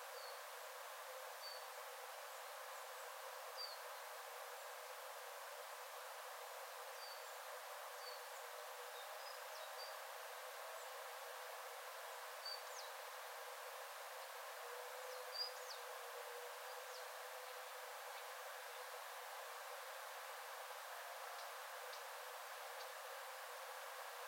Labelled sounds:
Coal Tit (Periparus ater)
- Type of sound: call